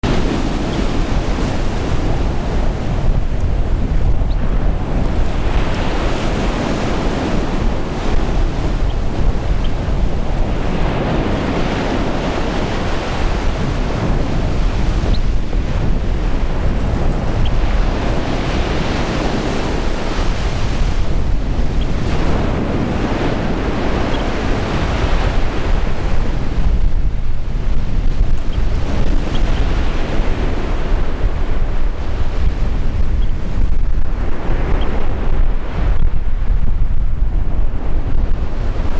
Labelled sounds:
Wilson's Plover (Charadrius wilsonia)
- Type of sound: call
- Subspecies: beldingi
- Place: Lighthouse Peninsula, Bahia de los Angeles, BCN, Mexico
- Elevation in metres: 0
- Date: 2011-08-17 16:00